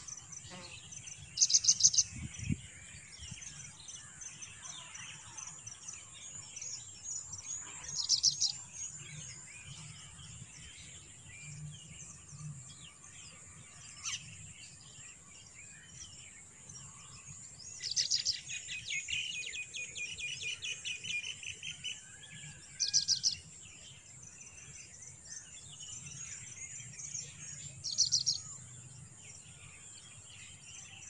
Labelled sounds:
Paddyfield Pipit (Anthus rufulus)